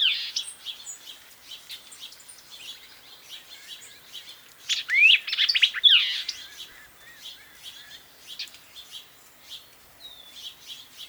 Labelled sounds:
White-eyed Vireo (Vireo griseus)
- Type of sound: song